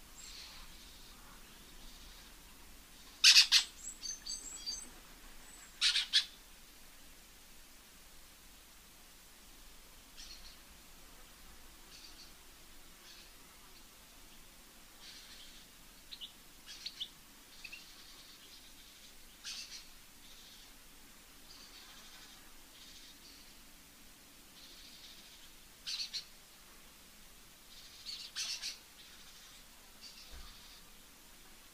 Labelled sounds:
Lesser Kestrel (Falco naumanni)